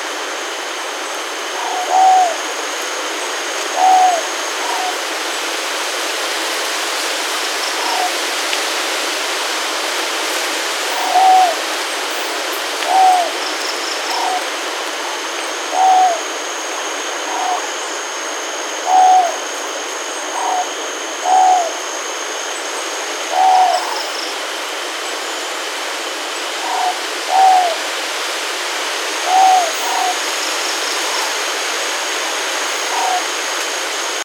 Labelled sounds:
Andaman Hawk-Owl (Ninox affinis)
- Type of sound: song